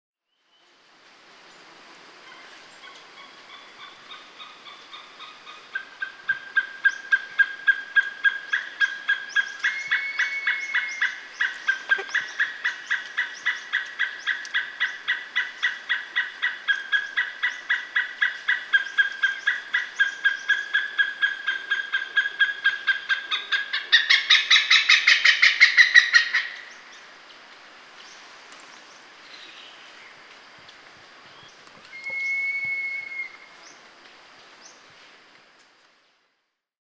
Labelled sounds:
Oriental Pied Hornbill (Anthracoceros albirostris)
- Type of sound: call
- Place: Corbett NP, Uttaranchal, India
- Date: 2019-04-09 16:00
- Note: Not sure if whistle is also of the Hornbill